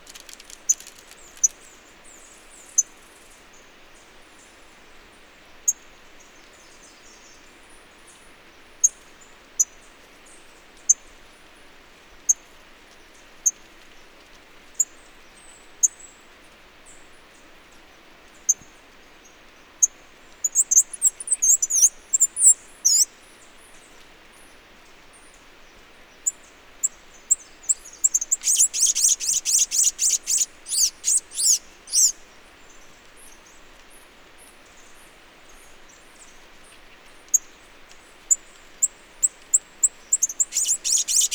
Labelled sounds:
Black-chinned Mountain Tanager (Anisognathus notabilis)